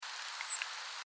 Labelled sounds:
LeConte's Sparrow (Ammospiza leconteii)
- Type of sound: flight call
- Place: Pine Dunes Forest Preserve, Lake County, Illinois, United States
- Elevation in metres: 240
- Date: 2016-10-02 08:52
- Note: Same individual as XC336777